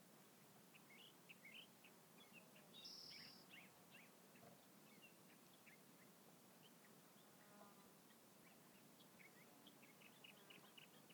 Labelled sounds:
California Thrasher (Toxostoma redivivum)
- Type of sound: song
- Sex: male
- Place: Whitethorn, Humboldt County, California, United States
- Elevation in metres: 750
- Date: 2015-04-03 12:59